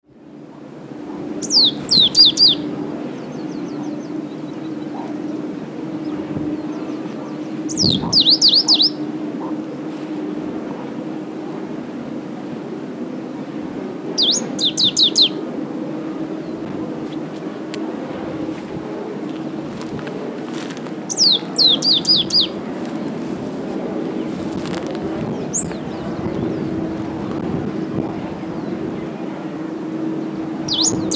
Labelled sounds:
Yellow-breasted Brushfinch (Atlapetes latinuchus)
- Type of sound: song
- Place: Central Eólica Villonaco, Loja, Ecuador
- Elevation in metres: 2600
- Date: 2015-06-27 07:00